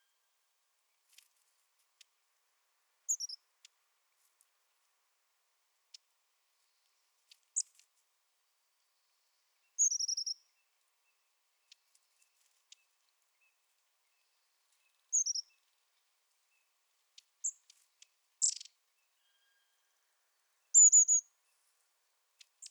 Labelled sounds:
Long-tailed Tit (Aegithalos caudatus)